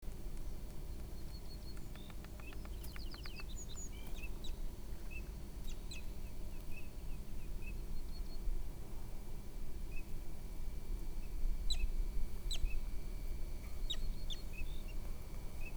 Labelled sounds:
Eurasian Teal (Anas crecca)
- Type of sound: flight call
- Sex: male
- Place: Purovsky District, Yamalo-Nenets Autonomous Okrug, Russian Federation
- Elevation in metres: 110
- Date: 2018-06-09 19:00